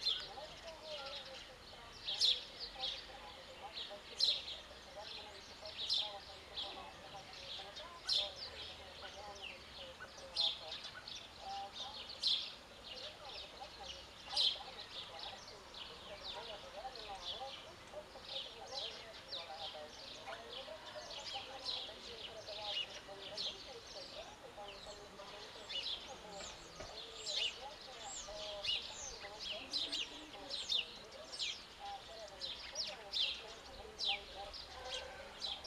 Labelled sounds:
Eurasian Tree Sparrow (Passer montanus)